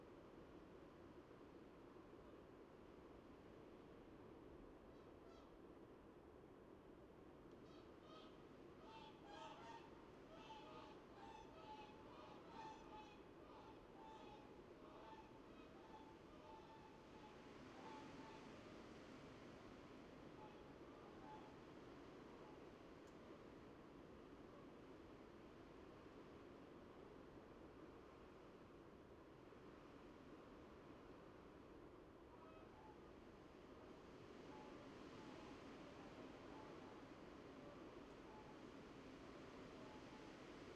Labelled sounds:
Whooper Swan (Cygnus cygnus)
- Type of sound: nocturnal flight call
- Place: Blåvand Fuglestation, Denmark
- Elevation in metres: 10
- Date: 2021-03-24 23:14